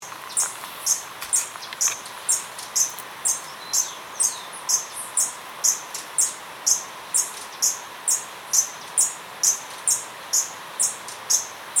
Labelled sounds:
Lesser Violetear (Colibri cyanotus)
- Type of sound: song
- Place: Hotel Savegre, San Gerardo de Dota, San José, Costa Rica
- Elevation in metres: 2200
- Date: 2020-12-12 05:30
- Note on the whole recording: One of many, apparently lekking, about 5m away